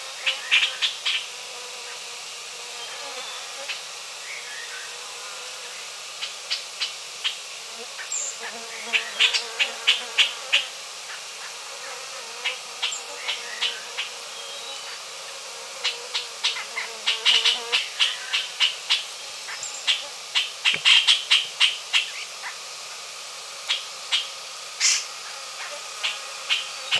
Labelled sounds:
Puff-throated Bulbul (Alophoixus pallidus)
- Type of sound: alarm call, call
- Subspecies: henrici
- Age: adult
- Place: 德孚自然保护区(DoFu Natural Reserve), Baise, Guangxi, China
- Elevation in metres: 1200
- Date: 2022-08-04 09:18
- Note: zoom F1+sgh6 recorded lone bird calling among dense undergrowth